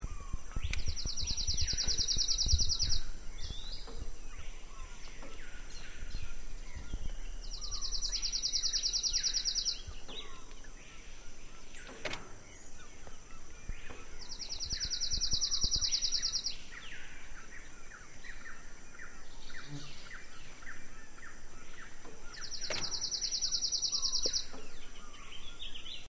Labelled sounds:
Tooth-billed Wren (Odontorchilus cinereus)
- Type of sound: song
- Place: Cristalino Jungle Lodge, MT, Brazil
- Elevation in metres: 260
- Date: 2011-10-09 07:18
- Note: Typical, natural song. Recorded from atop the 50m tower